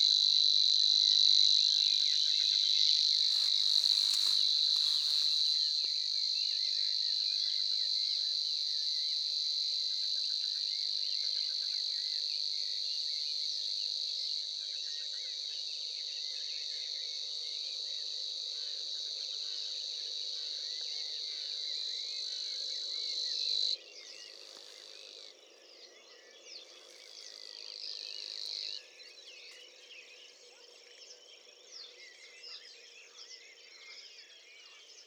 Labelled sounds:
Savi's Warbler (Locustella luscinioides)
- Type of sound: song